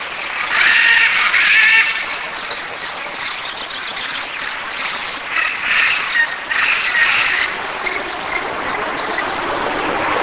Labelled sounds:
Military Macaw (Ara militaris)
- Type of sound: call
- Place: Azulita road to Cano Sancudo, Venezuela
- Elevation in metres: 800